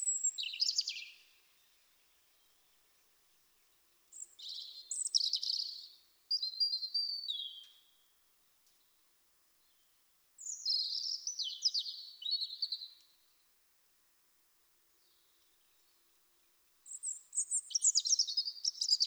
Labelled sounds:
European Robin (Erithacus rubecula)
- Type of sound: imitation, song
- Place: Rue du Gaz Landerneau, Finistère, Bretagne, France
- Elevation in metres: 10
- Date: 2024-01-18 06:54
- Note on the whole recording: mimicry blue tit, blackbird